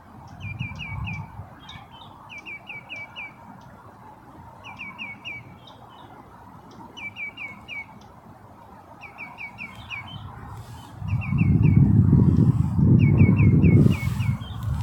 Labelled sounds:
Common Greenshank (Tringa nebularia)
- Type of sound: flight call
- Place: 大宁水库及其东部永定河废弃河道, Beijing, China
- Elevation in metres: 45
- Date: 2022-05-08 18:37